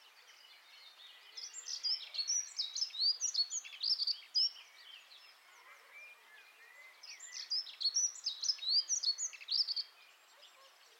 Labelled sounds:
Dunnock (Prunella modularis)
- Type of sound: song
- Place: Théville, Manche, Normandie, France
- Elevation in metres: 70
- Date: 2020-03-31 19:00